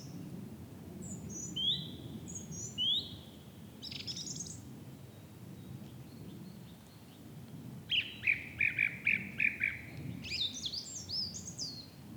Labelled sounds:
Song Thrush (Turdus philomelos)
- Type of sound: song